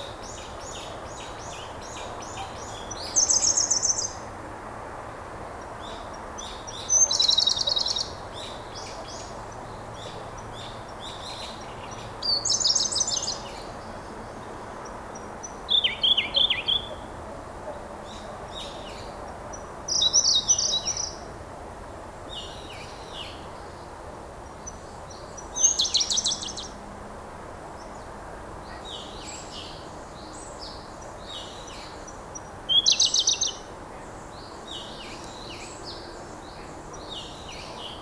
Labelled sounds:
Siberian Blue Robin (Larvivora cyane)
- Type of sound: song